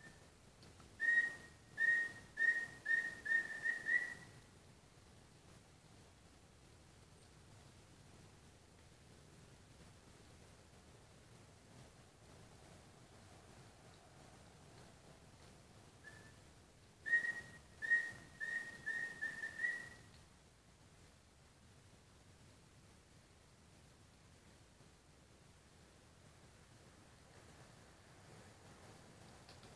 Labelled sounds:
Chestnut-naped Antpitta (Grallaria nuchalis)
- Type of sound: song